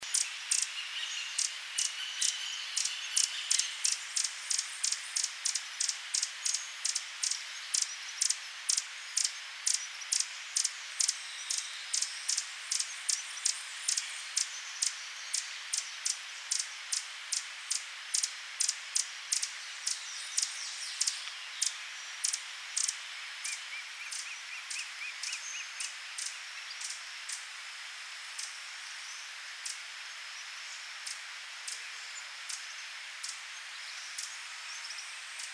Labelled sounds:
Sapphire-spangled Emerald (Chionomesa lactea)
- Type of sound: alarm call
- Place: Villa Rica, Oxapampa, Pasco, Peru
- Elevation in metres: 1200
- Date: 2012-06-20 10:00
- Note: Chattered alarm call from a bird perched about 8m up along roadside by small quarry. Presumably reacting to the two Buteo magnirostris nearby